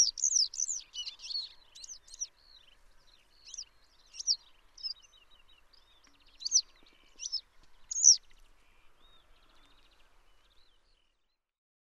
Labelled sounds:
Western Yellow Wagtail (Motacilla flava)